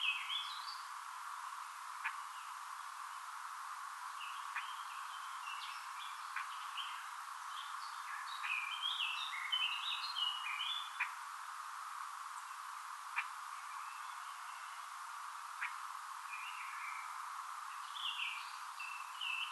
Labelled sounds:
Eurasian Blackcap (Sylvia atricapilla)
- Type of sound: song